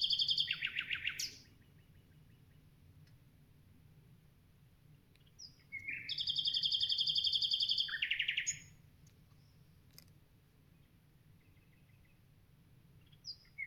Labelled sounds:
Common Nightingale (Luscinia megarhynchos)
- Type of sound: song